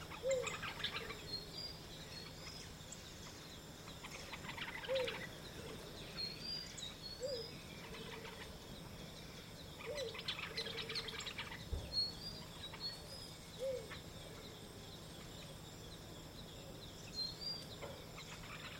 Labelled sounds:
Black-cheeked Waxbill (Brunhilda charmosyna)
- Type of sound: song
- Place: Buffalo Springs and Samburu Reserves, Isiolo, Kenya
- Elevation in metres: 850
- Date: 2015-04-05 07:00